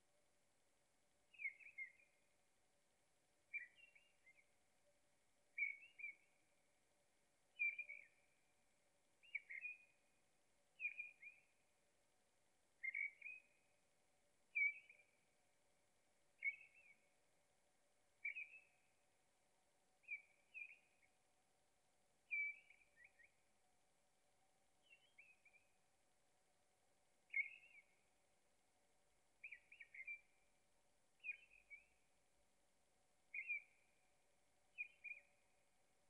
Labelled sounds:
Mistle Thrush (Turdus viscivorus)
- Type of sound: song
- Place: Lockenhaus, Oberpullendorf District, Burgenland, Austria
- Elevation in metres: 500
- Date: 2023-12-19 07:00